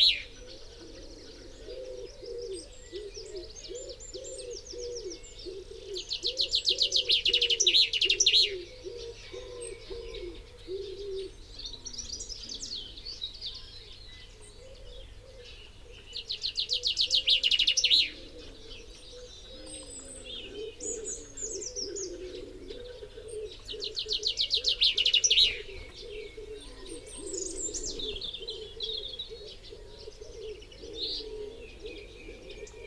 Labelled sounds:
Common Chaffinch (Fringilla coelebs)
- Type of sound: song